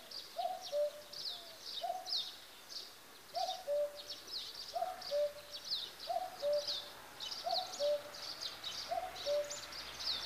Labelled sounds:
Common Cuckoo (Cuculus canorus)